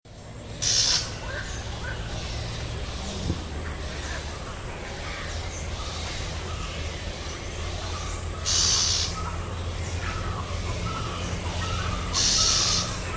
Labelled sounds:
Blyth's Reed Warbler (Acrocephalus dumetorum)
- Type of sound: alarm call
- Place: Kumarakom Bird Reserve, Kerala, India
- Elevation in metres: 5